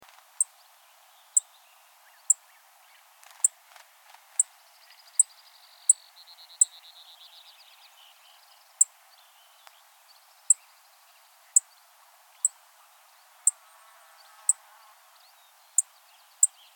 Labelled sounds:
Vesper Sparrow (Pooecetes gramineus)
- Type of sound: call
- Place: Jackson County, Colorado, United States
- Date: 2007-06-24 08:20